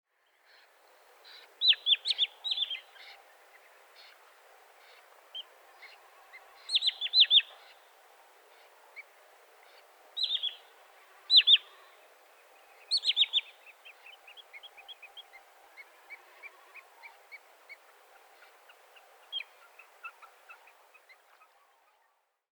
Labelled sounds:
Wood Sandpiper (Tringa glareola)
- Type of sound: call
- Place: Gmina Szreńsk (near Przychód), Mława County, Masovian Voivodeship, Poland
- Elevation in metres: 110
- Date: 2015-05-04 21:30